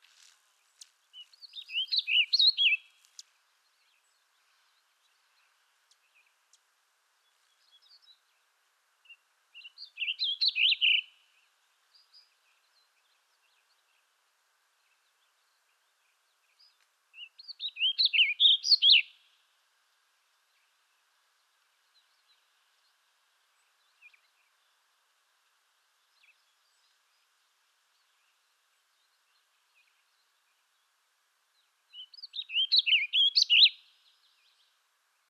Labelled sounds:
Warbling Vireo (Vireo gilvus)
- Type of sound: song